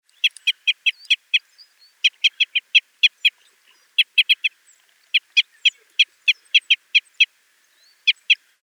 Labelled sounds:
Red Crossbill (Loxia curvirostra)
- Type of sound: call
- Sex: female
- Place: Vysoké Tatry, Poprad District, Prešov Region, Slovakia
- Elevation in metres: 1300
- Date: 2016-12-29 14:00
- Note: Bird sitting on the top of Spruce